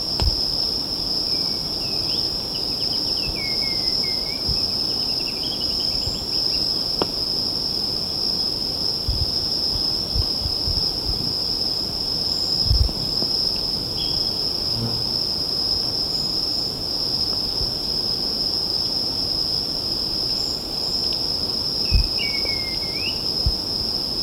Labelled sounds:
Black-and-white Becard (Pachyramphus albogriseus)
- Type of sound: call
- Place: Morona-Santiago: w-slope Cord. de Cutucú, Ecuador
- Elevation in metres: 1675
- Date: 2002-08-19 13:30